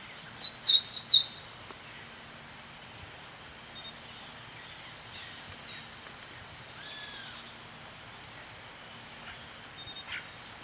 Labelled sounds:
Golden-crowned Warbler (Basileuterus culicivorus)
- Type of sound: song